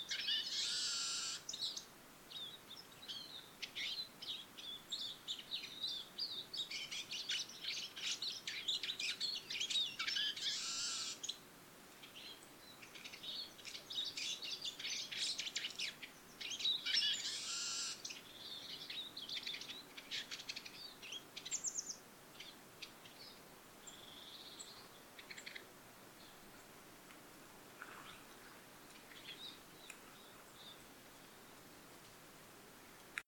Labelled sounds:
Eurasian Siskin (Spinus spinus)